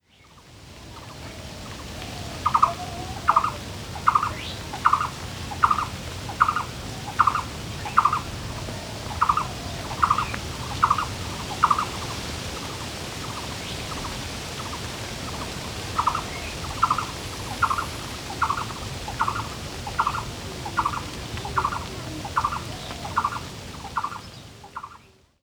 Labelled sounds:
Blue-throated Barbet (Psilopogon asiaticus)
- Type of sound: call
- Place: Raipur (near Sirajganj), Sirajganj, Rajshahi Division, Bangladesh
- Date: 2015-04-30 15:00